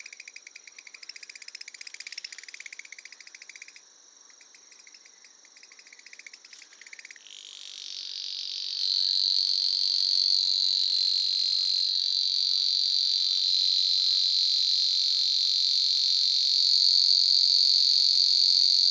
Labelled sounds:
Savi's Warbler (Locustella luscinioides)
- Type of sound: call, song
- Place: Gif-sur-Yvette, Essonne, Île-de-France, France
- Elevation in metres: 70
- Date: 2020-05-30 05:00